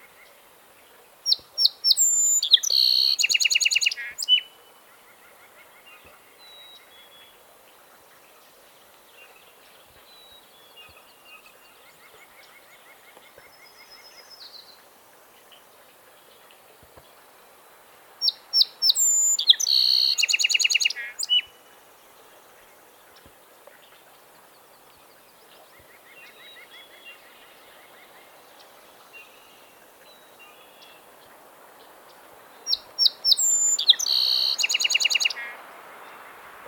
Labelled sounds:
Song Sparrow (Melospiza melodia)
- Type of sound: song